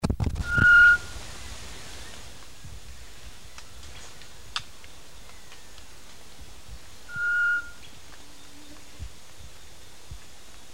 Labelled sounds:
Cinereous Tinamou (Crypturellus cinereus)
- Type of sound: Song
- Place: Finca La Pradera, Parroquia Remolinos, Municipio Puerto Lopez, Meta, Colombia
- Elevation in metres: 400
- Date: 2000-04-21